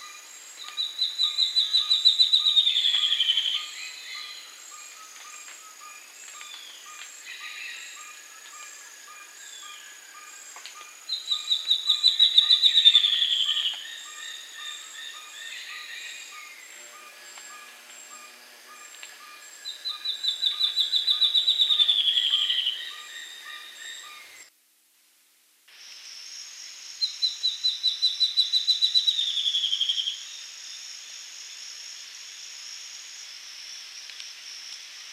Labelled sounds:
Rufous-faced Antbird (Myrmelastes rufifacies)
- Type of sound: song